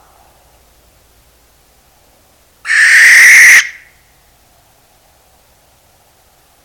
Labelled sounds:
Western Barn Owl (Tyto alba)
- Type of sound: flight call, nocturnal flight call
- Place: Arrondissement de Chinon (near Savigné-sur-Lathan), Indre-et-Loire, Centre-Val de Loire, France
- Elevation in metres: 90
- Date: 2024-04-21 05:11